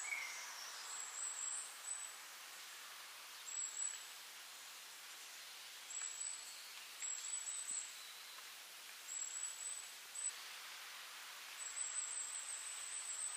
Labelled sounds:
Common Firecrest (Regulus ignicapilla)